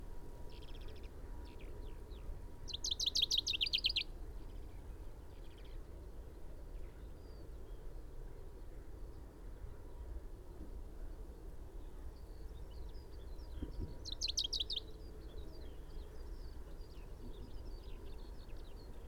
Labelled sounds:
Common Chaffinch (Fringilla coelebs)
- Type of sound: call, song
- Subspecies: coelebs
- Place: Ryedale District, (near Helperthorpe), North Yorkshire, England, United Kingdom
- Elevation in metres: 90
- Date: 2019-02-15 07:36
- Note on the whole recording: Chaffinch song ... call ... not filtered ... parabolic ... background noise